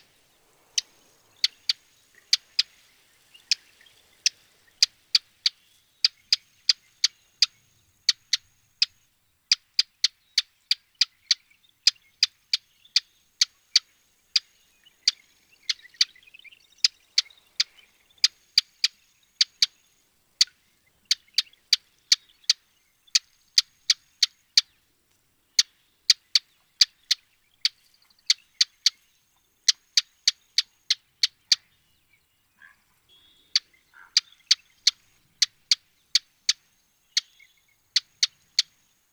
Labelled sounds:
Seaside Sparrow (Ammospiza maritima)
- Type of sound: call
- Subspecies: peninsulae
- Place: Werner-Boyce Salt Springs State Park, Pasco Co., Florida, United States
- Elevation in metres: 1
- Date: 2012-05-22 18:45
- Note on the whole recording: calls from a bird (different individual than in XC108880 or XC108882) in response to pishing. While calling the bird was perched near the top of tall grass in a salt marsh